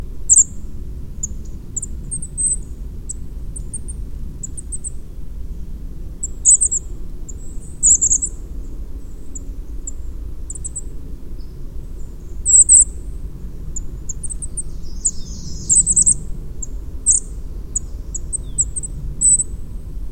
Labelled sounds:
Golden-crowned Kinglet (Regulus satrapa)
- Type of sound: call
- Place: Mex DF entrance Desierto de los Leones, Mexico
- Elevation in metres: 2900
- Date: 2013-09-28 09:30